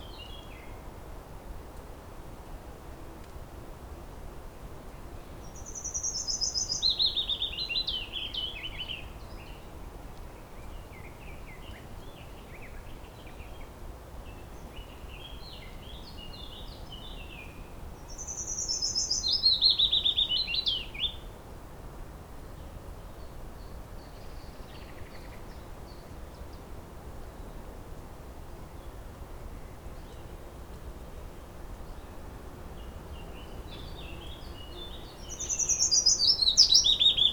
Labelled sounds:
Willow Warbler (Phylloscopus trochilus)
- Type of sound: song